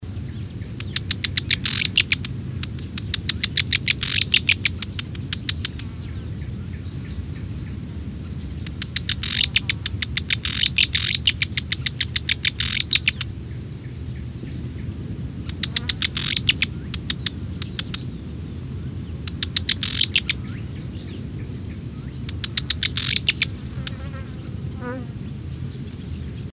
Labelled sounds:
Tawny-crowned Pygmy Tyrant (Euscarthmus meloryphus)
- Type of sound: song
- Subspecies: fulviceps
- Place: Guayas: 3 km E Pacoa Beach, Ecuador
- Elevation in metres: 10
- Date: 2003-02-16 07:57